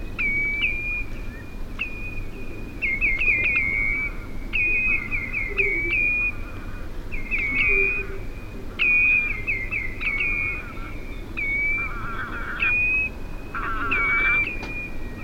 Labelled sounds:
Common Greenshank (Tringa nebularia)
- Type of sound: call